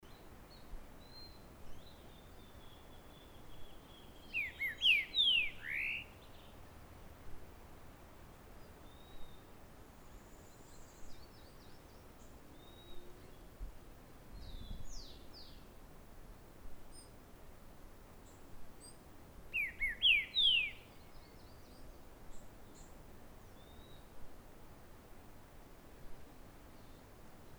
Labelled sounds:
Green-winged Saltator (Saltator similis)
- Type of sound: song
- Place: Estancia San Simon (ruta 174), Santo Tome, Corrientes, Argentina
- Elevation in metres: 50
- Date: 2011-09-07